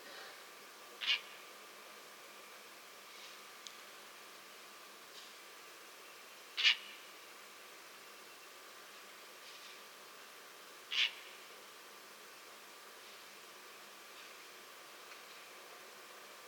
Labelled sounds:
Purple Heron (Ardea purpurea)
- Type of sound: nocturnal flight call